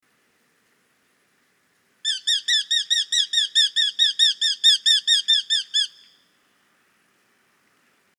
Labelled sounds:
Eurasian Hobby (Falco subbuteo)
- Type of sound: song
- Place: Maasdam, Strijen, Zuid-Holland, Netherlands
- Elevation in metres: 0
- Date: 2020-08-06 21:30